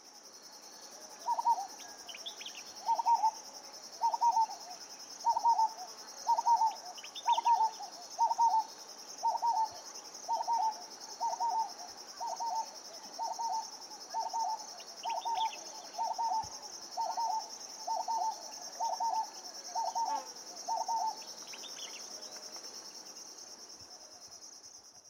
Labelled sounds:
Vinaceous Dove (Streptopelia vinacea)
- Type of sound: song
- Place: Diembéring (village), Oussouye, Casamance, Senegal
- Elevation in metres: 5
- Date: 2016-10-15 07:30